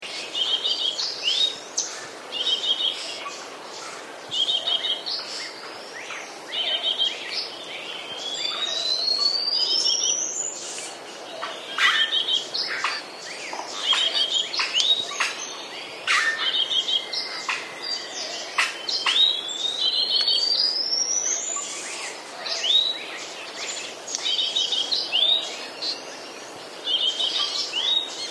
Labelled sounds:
Orange-bellied Euphonia (Euphonia xanthogaster)
- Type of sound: song
- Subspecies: ruficeps
- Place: Miguelito, Cochabamba, Bolivia
- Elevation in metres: 1400
- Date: 1992-09-09 6:25
- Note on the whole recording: Not seen. Inside secondary forest